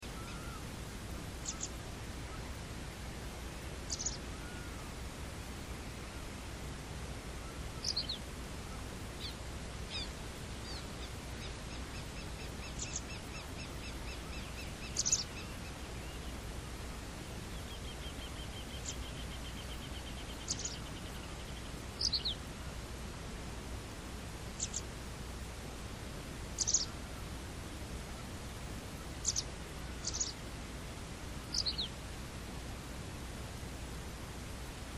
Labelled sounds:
Hellmayr's Pipit (Anthus hellmayri)
- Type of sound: call, song
- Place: Banhado do Maçarico region, Rio Grande, Rio Grande do Sul, Brazil
- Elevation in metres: 2
- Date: 2011-07-27 9:00
- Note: Perched in fence; in grassland in grassland-wetland mosaic